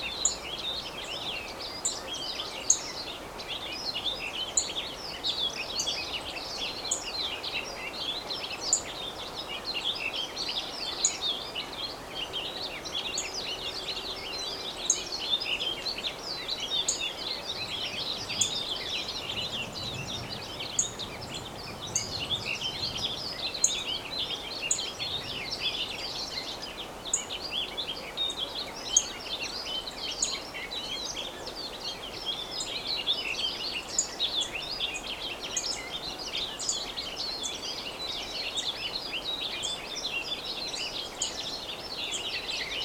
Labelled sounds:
Rustic Bunting (Emberiza rustica)